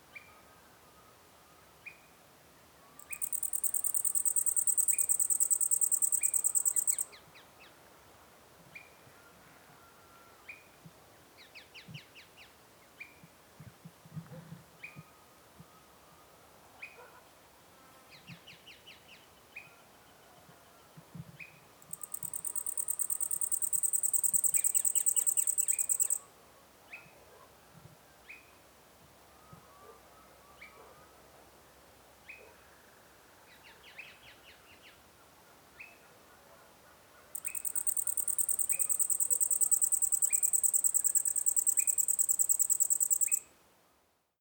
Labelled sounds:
Gilded Sapphire (Hylocharis chrysura)
- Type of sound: song